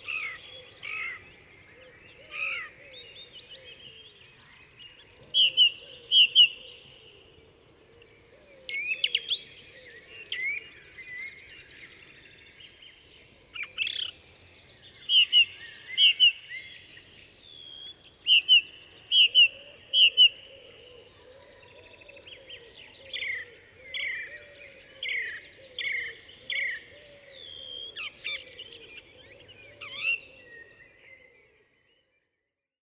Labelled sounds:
Song Thrush (Turdus philomelos)
- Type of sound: song